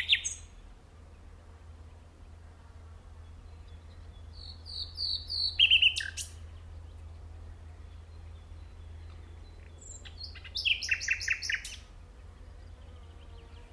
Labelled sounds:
Common Nightingale (Luscinia megarhynchos)
- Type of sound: song